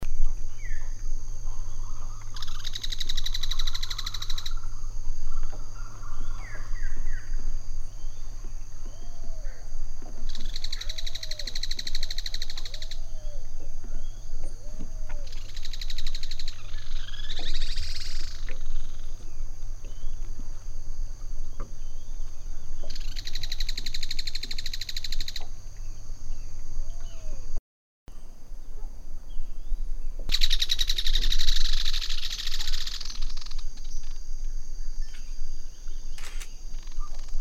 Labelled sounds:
Yellow-chinned Spinetail (Certhiaxis cinnamomeus)
- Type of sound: song
- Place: Rio Araguaia. Caseara, Brazil
- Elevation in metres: 180
- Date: 2002-01-26 15:16